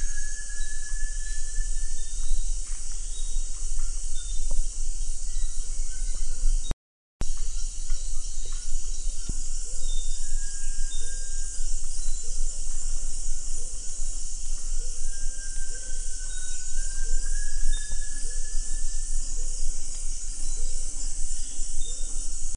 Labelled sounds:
Great Tinamou (Tinamus major)
- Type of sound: song